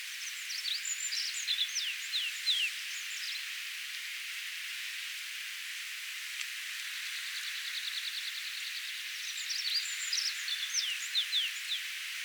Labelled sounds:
Olive-backed Pipit (Anthus hodgsoni)
- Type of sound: song
- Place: Baikal Ringing Station, Tankhoy, Irkutsk, Russian Federation
- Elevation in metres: 440
- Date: 2018-06-06 08:53